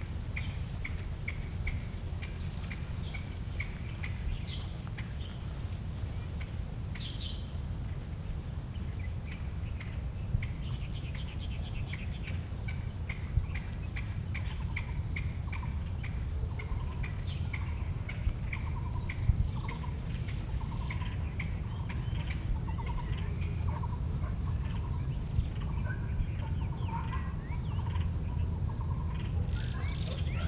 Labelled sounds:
Taiwan Bamboo Partridge (Bambusicola sonorivox)
- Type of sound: alarm call